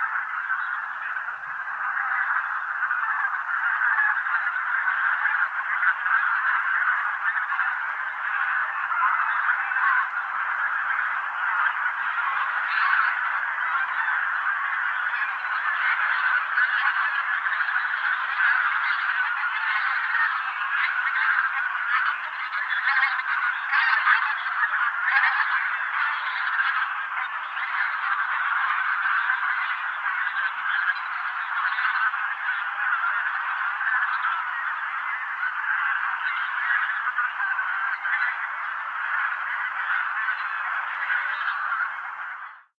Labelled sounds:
Taiga Bean Goose (Anser fabalis)
- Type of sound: call